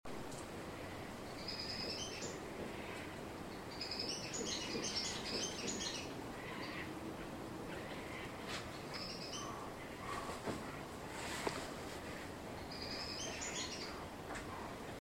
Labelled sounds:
Dusky Myzomela (Myzomela obscura)
- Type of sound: call
- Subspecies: harterti
- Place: Cassowary House, Kuranda, Queensland, Australia
- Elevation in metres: 360
- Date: 2013-07-26 14:30